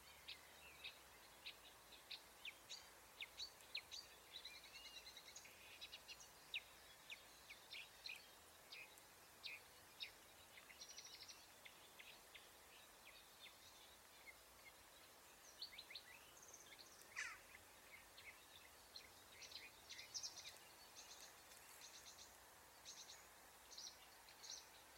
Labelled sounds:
Marsh Warbler (Acrocephalus palustris)